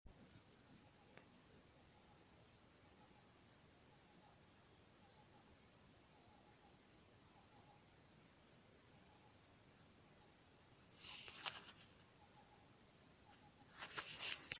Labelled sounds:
Black-billed Cuckoo (Coccyzus erythropthalmus)
- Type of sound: song
- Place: Saint-Roch-de-Mékinac, Le Centre-de-la-Mauricie, Québec, Canada
- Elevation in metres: 320
- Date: 2019-07-20 14:05